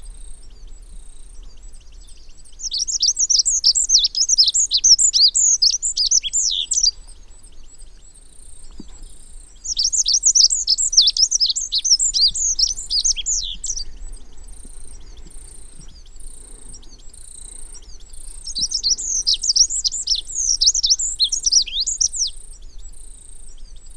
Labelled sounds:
Olive-backed Pipit (Anthus hodgsoni)
- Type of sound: song